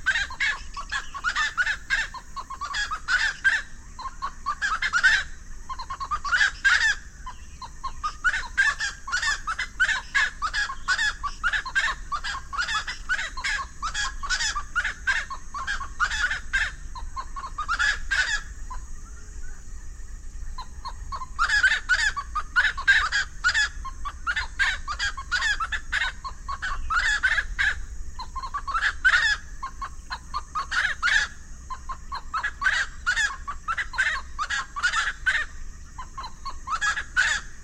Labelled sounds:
Russet-naped Wood Rail (Aramides albiventris)
- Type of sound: song